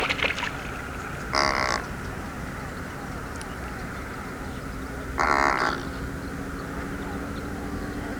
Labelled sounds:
Greater Flamingo (Phoenicopterus roseus)
- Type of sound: call
- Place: Hyères, Var, Provence-Alpes-Côte d'Azur, France
- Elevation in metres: 0
- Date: 2018-02-23 10:30